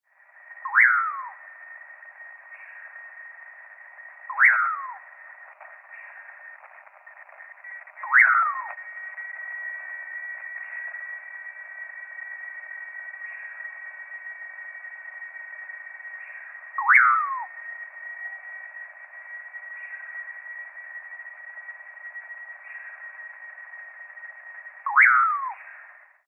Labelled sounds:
Pauraque (Nyctidromus albicollis)
- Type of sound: song
- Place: Lacandon, Chiapas, Mexico
- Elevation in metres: 300
- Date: 2003-05-08